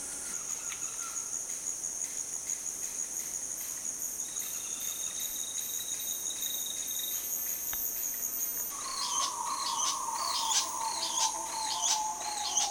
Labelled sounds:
Rufous-necked Puffbird (Malacoptila rufa)
- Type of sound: call, song
- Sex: male
- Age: adult
- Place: Linha C-01, Brazil
- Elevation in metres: 100
- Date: 2023-12-30 11:00